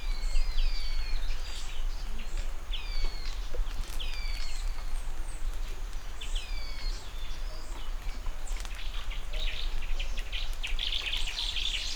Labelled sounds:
Stripe-throated Jery (Neomixis striatigula)
- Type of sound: song
- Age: juvenile
- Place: Bemanevika, Bealanana District, Mahajanga Province, Madagascar
- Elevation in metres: 1600
- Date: 2020-12-03 06:46